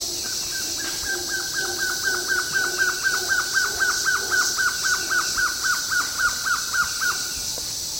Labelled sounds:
Gartered Trogon (Trogon caligatus)
- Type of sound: call
- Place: Pipeline Road, Panama
- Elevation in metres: 70
- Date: 2014-07-25 09:30